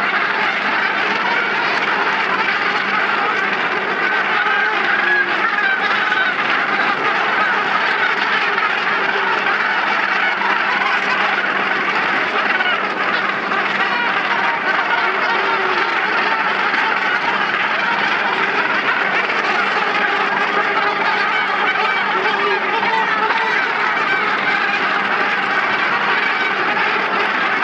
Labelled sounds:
Cape Gannet (Morus capensis)
- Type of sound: colony with thousands calling